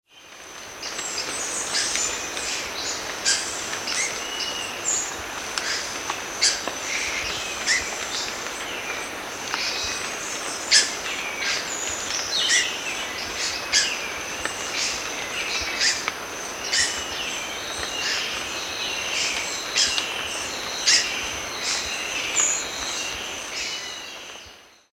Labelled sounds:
Band-backed Wren (Campylorhynchus zonatus)
- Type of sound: call
- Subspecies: brevirostris
- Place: Pichincha: Río Guaycuyacu, Ecuador
- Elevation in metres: 600
- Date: 2002-07-22 07:15